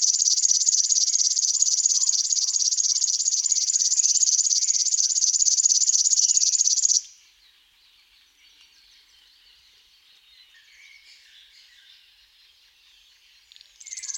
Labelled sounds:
River Warbler (Locustella fluviatilis)
- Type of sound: song